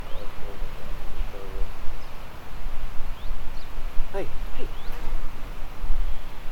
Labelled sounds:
Tawny Pipit (Anthus campestris)
- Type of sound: flight call
- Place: Kwintelooijen (near Rhenen), Rhenen, Utrecht, Netherlands
- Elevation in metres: 30
- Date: 2020-08-28 08:13